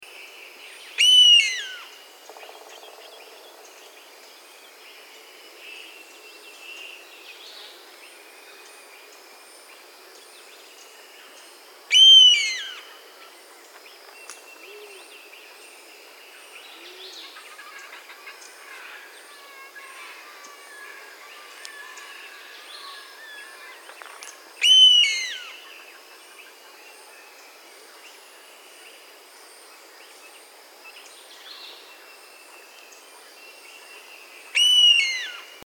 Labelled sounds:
Grey-lined Hawk (Buteo nitidus)
- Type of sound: call
- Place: Rio Caura south of Maripa, Bolivar, Venezuela
- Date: 2007-01-04 09:15